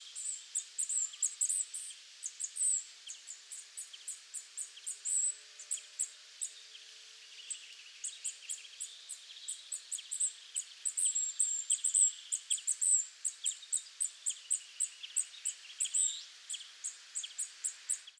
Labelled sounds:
Madeira Firecrest (Regulus madeirensis)
- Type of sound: alarm call, call
- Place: Santo da Serra T-77 (near Santo António da Serra), Madeira, Portugal
- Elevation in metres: 700
- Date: 2022-07-16 10:30